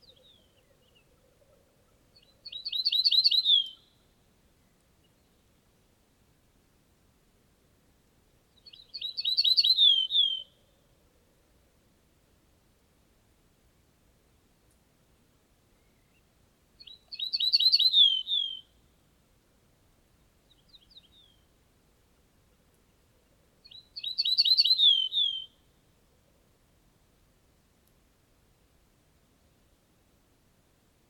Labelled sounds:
Ortolan Bunting (Emberiza hortulana)
- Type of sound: song